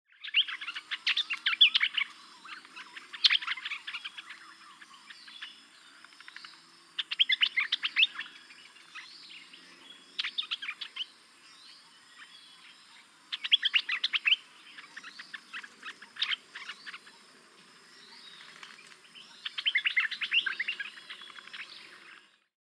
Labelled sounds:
Olive-winged Bulbul (Pycnonotus plumosus)
- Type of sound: song
- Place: Kuala Selangor, Selangor, Malaysia
- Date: 2014-06-08 17:30